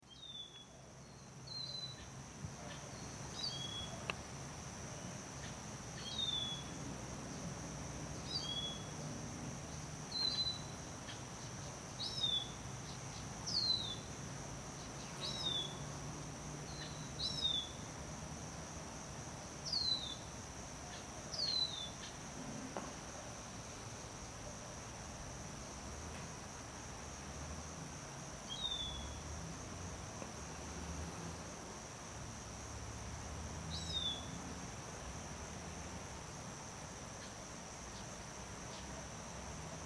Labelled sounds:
Lesser Goldfinch (Spinus psaltria)
- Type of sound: song
- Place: Chalatenango, El Salvador
- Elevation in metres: 1000
- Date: 2014-09-12 05:00
- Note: Una pareja perchada en un árbol de pino